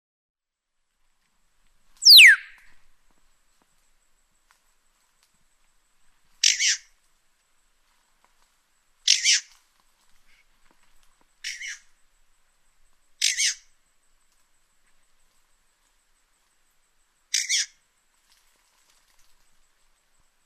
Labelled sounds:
Van Dam's Vanga (Xenopirostris damii)
- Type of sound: call
- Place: Ankarafantsika NP, Mahajanga, Madagascar
- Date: 2012-10-10 16:30